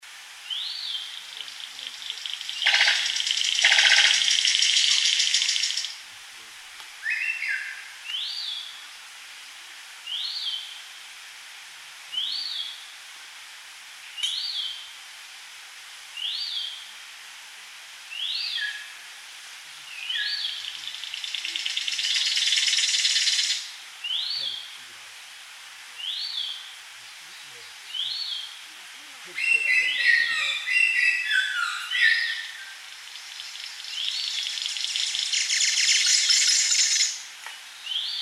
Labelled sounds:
King of Saxony Bird-of-paradise (Pteridophora alberti)
- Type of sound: song
- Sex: male
- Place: Kumul Lodge trail, Papua New Guinea
- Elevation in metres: 2800
- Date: 2007-07-03 16:18
- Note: Unknown other birds in back- and foreground